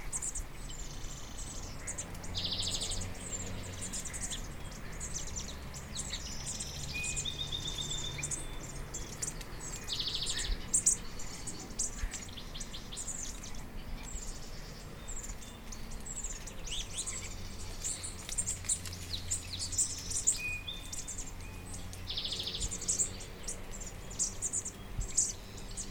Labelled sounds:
American Bushtit (Psaltriparus minimus)
- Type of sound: call